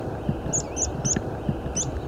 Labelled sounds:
Meadow Pipit (Anthus pratensis)
- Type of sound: flight call
- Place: Baarn, Baarn, Utrecht, Netherlands
- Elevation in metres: 10
- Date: 2021-03-20 07:20
- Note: Three migrating pipits